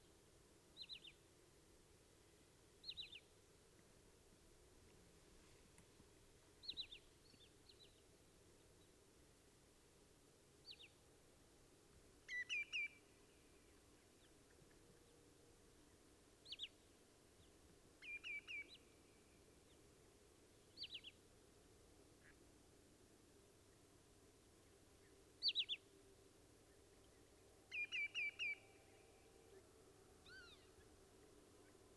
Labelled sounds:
Common Greenshank (Tringa nebularia)